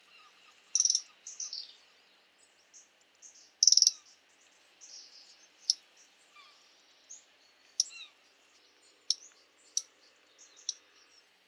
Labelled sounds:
Red-breasted Flycatcher (Ficedula parva)
- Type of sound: call
- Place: Arrondissement de Quimper (near Île-de-Sein), Finistère, Bretagne, France
- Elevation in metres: 10
- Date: 2023-10-08 19:00